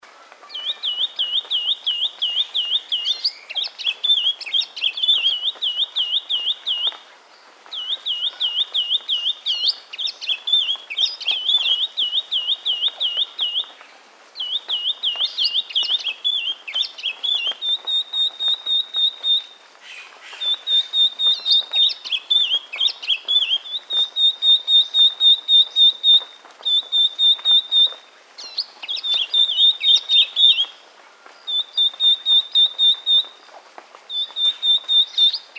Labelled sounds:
Olivaceous Greenlet (Hylophilus olivaceus)
- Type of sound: song
- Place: Villa Rica area, Pasco, Peru
- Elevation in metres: 1470
- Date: 2008-05-05 07:25
- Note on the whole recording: Pair, responding to playback. In a shade coffee plantantion